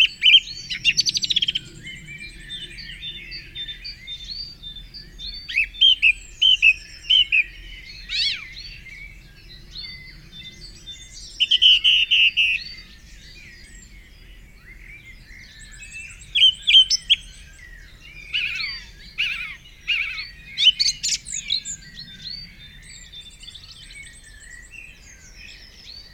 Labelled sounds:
Song Thrush (Turdus philomelos)
- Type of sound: song